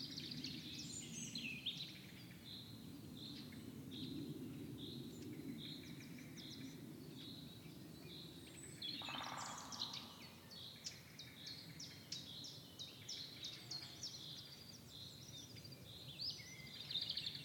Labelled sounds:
Great Spotted Woodpecker (Dendrocopos major)
- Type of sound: drumming